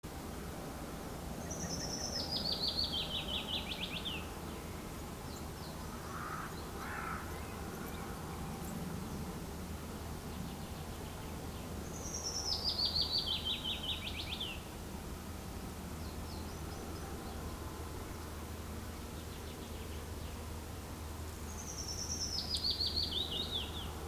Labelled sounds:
Willow Warbler (Phylloscopus trochilus)
- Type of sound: song
- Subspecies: acredula
- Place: Vorotynsky District, Nizhny Novgorod Oblast, Russian Federation
- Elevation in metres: 60
- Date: 2018-05-12 08:00